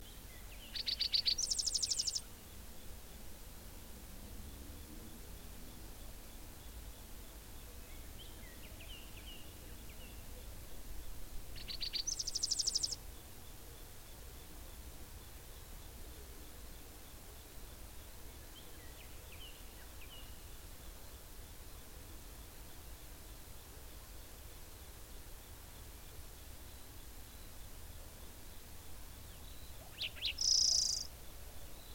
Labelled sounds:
Spotted Towhee (Pipilo maculatus)
- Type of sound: song
- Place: San Augustin Etla, camino al bosque, Mexico
- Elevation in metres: 1900
- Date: 2015-06-01 08:00